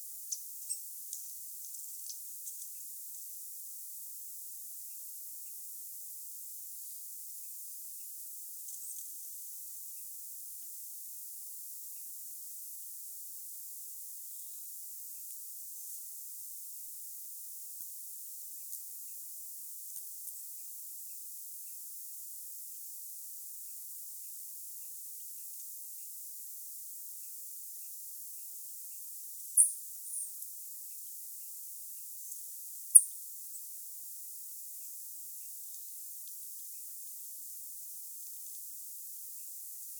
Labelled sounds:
Green-striped Brushfinch (Arremon virenticeps)
- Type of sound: call
- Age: adult, juvenile
- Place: Parque las maravillas, Ciudad de México, Mexico
- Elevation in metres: 3000
- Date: 2020-09-05 08:00
- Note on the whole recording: Mic parabólico MA1Len 13" en TASCAM dr-40X